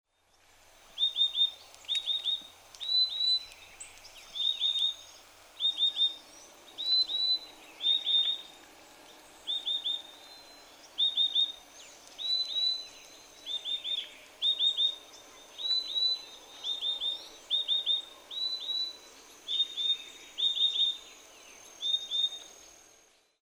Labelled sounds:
Trinidad Euphonia (Euphonia trinitatis)
- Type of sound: song
- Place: San Francisco, Venezuela
- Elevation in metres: 500
- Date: 2006-12-21 13:00
- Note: Bird seen, but ID'ed by location. (See Hilty)